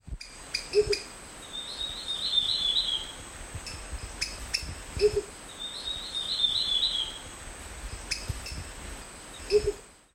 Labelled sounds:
Amazonian Motmot (Momotus momota)
- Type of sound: song
- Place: Rio Grande forest reserve, Bolívar, Venezuela
- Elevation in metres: 160
- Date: 2010-11-11 00:00